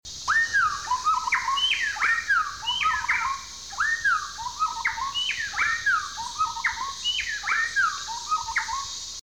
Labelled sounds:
Black-bellied Wren (Pheugopedius fasciatoventris)
- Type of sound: song
- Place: Semaphore Hill Road, Panama
- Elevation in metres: 100
- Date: 2002-08-02